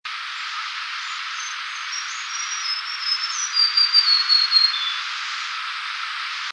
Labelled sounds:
White-rimmed Warbler (Myiothlypis leucoblephara)
- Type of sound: song
- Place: Serra da Canastra, Minas Gerais, Brazil
- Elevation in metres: 1500
- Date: 1999-10-19 00:00